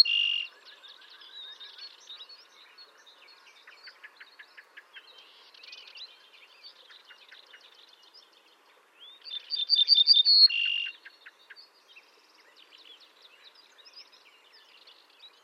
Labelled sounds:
Ortolan Bunting (Emberiza hortulana)
- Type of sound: song